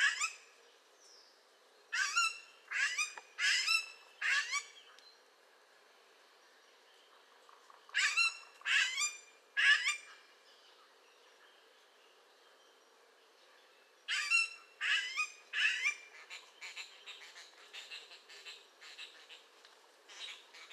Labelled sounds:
Mexican Cacique (Cassiculus melanicterus)
- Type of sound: call